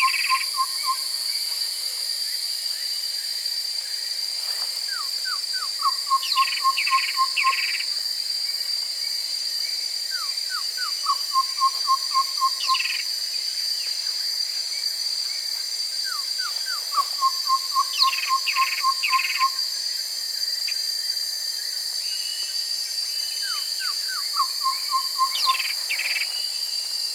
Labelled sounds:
Black-throated Babbler (Stachyris nigricollis)
- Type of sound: song